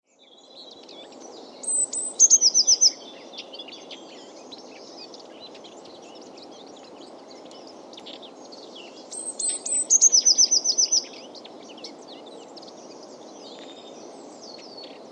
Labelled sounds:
Eurasian Blue Tit (Cyanistes caeruleus)
- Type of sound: song
- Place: Veiga de Pedramarrada, Carnota, Galicia, Spain
- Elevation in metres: 10
- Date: 2022-03-19 13:30